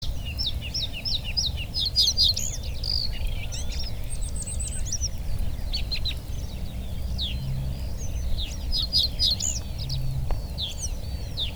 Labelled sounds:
Common Reed Bunting (Emberiza schoeniclus)
- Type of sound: song
- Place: Abzelilovskiy rayon, Respublika Bashkortostan, Russian Federation
- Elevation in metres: 400
- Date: 2016-05-06 06:30